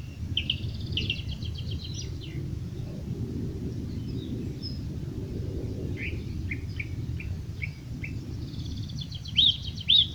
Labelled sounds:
Song Thrush (Turdus philomelos)
- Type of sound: song